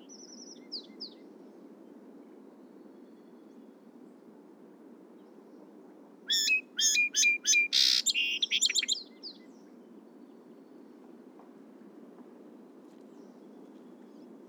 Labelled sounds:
Song Sparrow (Melospiza melodia)
- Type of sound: song